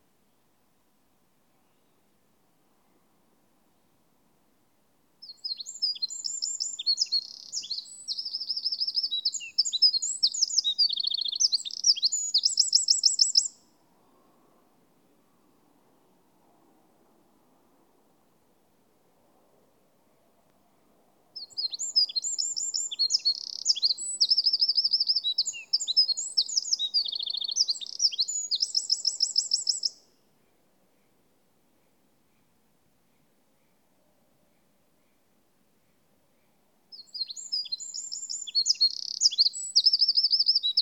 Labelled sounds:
Eurasian Wren (Troglodytes troglodytes)
- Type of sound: song